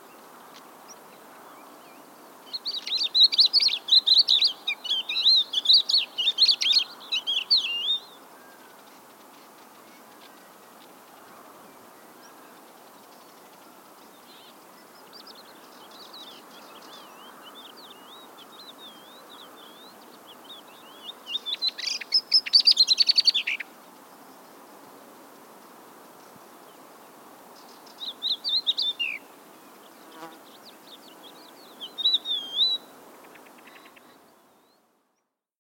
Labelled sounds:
Thekla's Lark (Galerida theklae)
- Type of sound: song